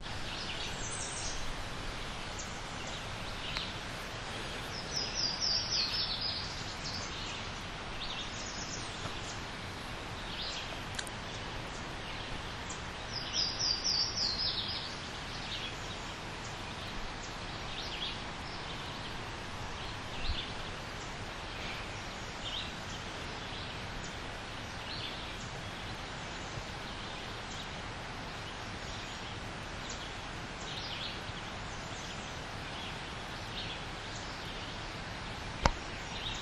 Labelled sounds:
Louisiana Waterthrush (Parkesia motacilla)
- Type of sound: song
- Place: Ten Mile River Scout Reservation, Narrowsburg, Tusten, New York, United States
- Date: 2011-05-21 7:00